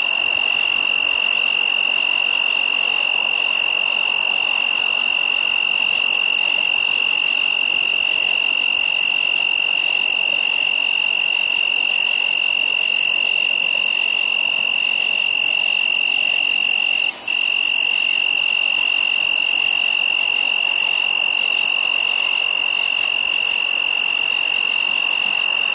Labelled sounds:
Broad-winged Tree Cricket (Oecanthus latipennis)
- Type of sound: calling song